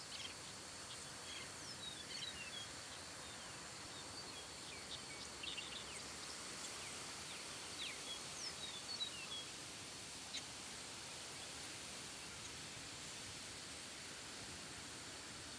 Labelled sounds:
Dickcissel (Spiza americana)